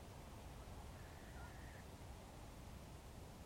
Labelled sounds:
Western Barn Owl (Tyto alba)
- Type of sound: flight call, nocturnal flight call
- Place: Saint-Nazaire, Pyrénées-Orientales, Occitanie, France
- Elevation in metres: 0
- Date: 2021-04-12 23:50